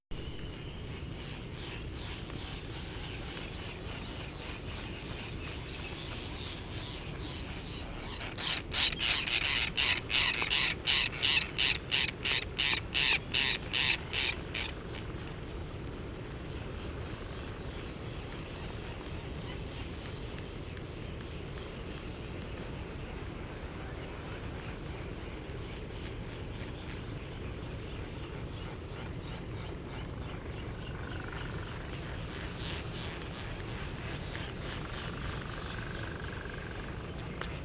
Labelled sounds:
White Tern (Gygis alba)
- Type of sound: call
- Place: Sand Island, Midway Atoll, United States
- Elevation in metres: 10
- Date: 1997-12-25